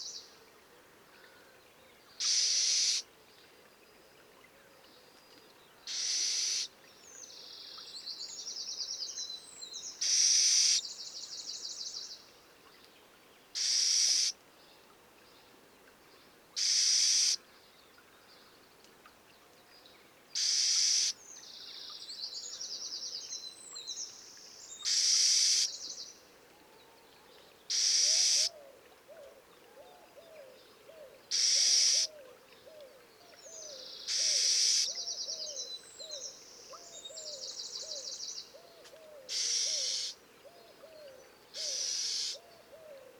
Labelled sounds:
Little Owl (Athene noctua)